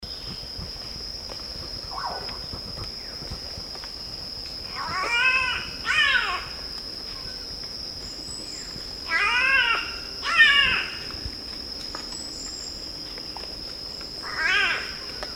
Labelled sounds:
Flores Crow (Corvus florensis)
- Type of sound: call
- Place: Flores, East of Labuanbajo, Indonesia
- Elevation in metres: 360
- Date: 2015-10-12 10:00